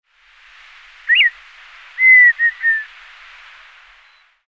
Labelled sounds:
Red-winged Tinamou (Rhynchotus rufescens)
- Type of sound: song
- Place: Perdices, Gualeguaychu, Entre Rios, Argentina
- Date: 2001-03-11